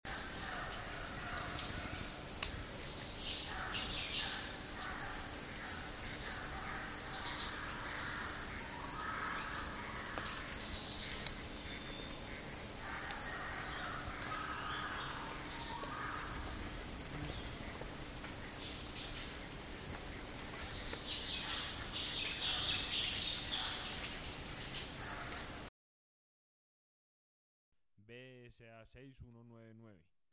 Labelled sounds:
Sulphury Flycatcher (Tyrannopsis sulphurea)
- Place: PNN Chiribiquete, cunaré- Amú, Colombia
- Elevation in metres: 350
- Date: 2001-01-02